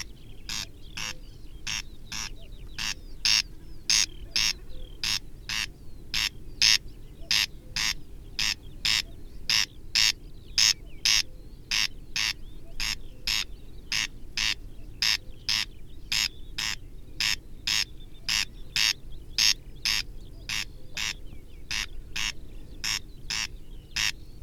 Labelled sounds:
Corn Crake (Crex crex)
- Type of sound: song